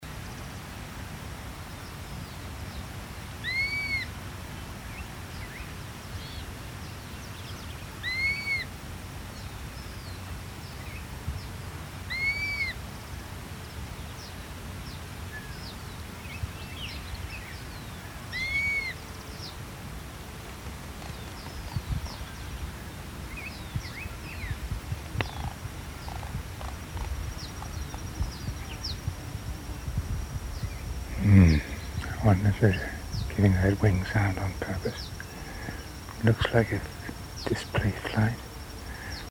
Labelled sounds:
Dusky-capped Flycatcher (Myiarchus tuberculifer)
- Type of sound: call
- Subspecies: atriceps
- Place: Azuay: upper Yunguilla Valley, Ecuador
- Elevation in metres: 1650
- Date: 2008-03-06 11:11